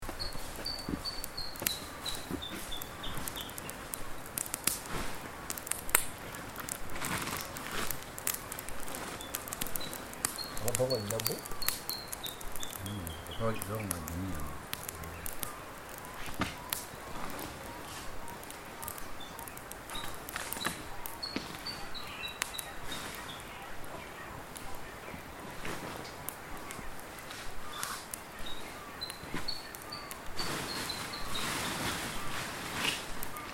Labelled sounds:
Olive Sunbird (Cyanomitra olivacea)
- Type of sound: song
- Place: Mbam et Djerem National Park, island near second camp, riparian vegetation., Cameroon
- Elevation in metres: 750
- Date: 2019-03-06 06:30
- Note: Male heard on riparian vegetation, unknown foraginf stratum. Recording distance was 10 meters